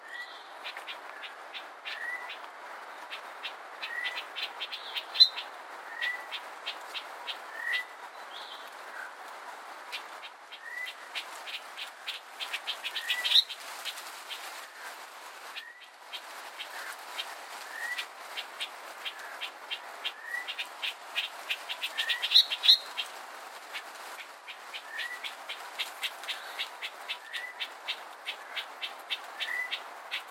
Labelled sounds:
Black-throated Wattle-eye (Platysteira peltata)
- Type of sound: duet, song
- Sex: female, male
- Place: Bizana, Transkei District, Eastern Cape, South Africa
- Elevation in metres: 30
- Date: 2018-03-24 10:30
- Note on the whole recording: Two birds seen on edge of forest of a parking lot at the Wild Coast Sun Hotel in the early morning. This recording is a duet